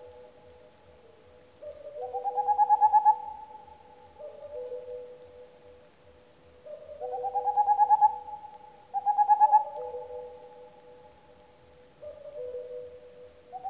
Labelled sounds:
Boreal Owl (Aegolius funereus)
- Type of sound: song